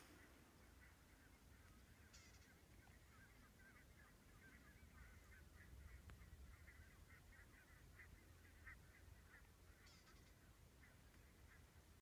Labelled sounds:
Lesser Whitethroat (Curruca curruca)
- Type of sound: rattle
- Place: Mandø, Nationalpark Vadehavet (near Ribe), Esbjerg Municipality, Region Syddanmark, Denmark
- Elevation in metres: 0
- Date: 2014-10-05 16:00